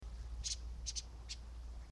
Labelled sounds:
Hoary-throated Barwing (Actinodura nipalensis)
- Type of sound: call, song
- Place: Maenam Wildlife Sanctuary, Sikkim, India
- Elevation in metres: 3000
- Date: 2016-01-07 16:30